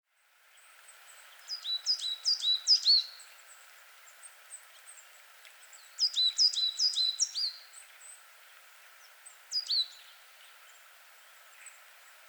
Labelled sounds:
Coal Tit (Periparus ater)
- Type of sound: song
- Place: Gmina Lipowiec Kościelny, Mława County, Masovian Voivodeship, Poland
- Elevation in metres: 160
- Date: 2014-02-08 12:00